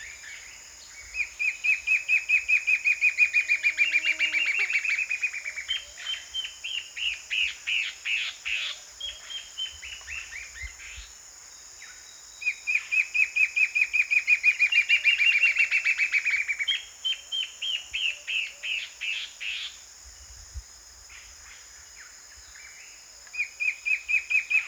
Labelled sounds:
Black-tailed Antbird (Myrmoborus melanurus)
- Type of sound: song